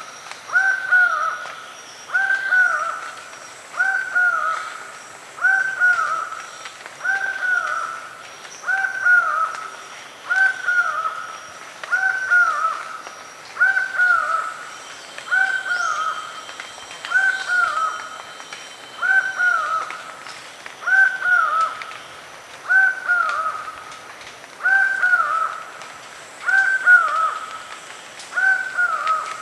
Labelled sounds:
Laughing Falcon (Herpetotheres cachinnans)
- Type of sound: song